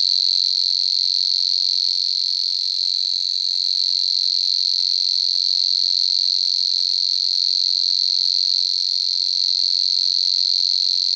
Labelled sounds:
Savi's Warbler (Locustella luscinioides)